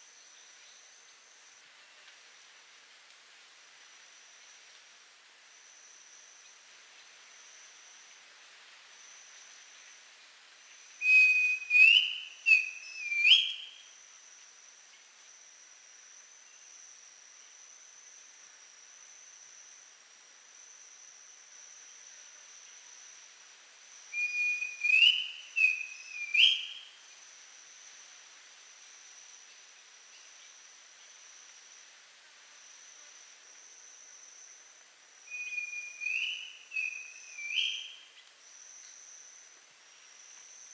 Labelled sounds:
Brown-winged Schiffornis (Schiffornis turdina)
- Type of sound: song